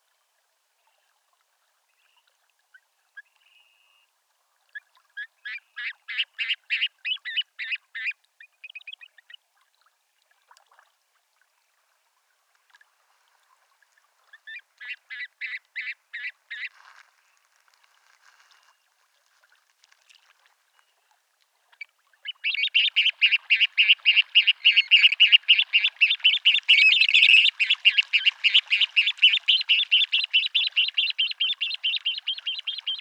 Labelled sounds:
Western Grebe (Aechmophorus occidentalis)